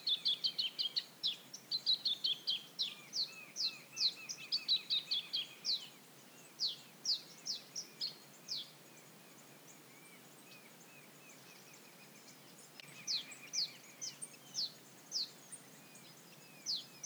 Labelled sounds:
Southern Yellowthroat (Geothlypis velata)
- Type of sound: song